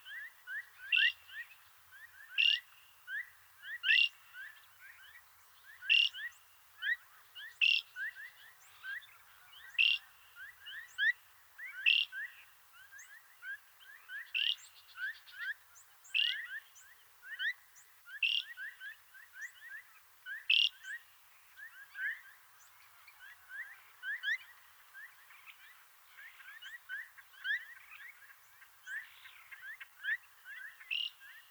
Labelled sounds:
Phainopepla (Phainopepla nitens)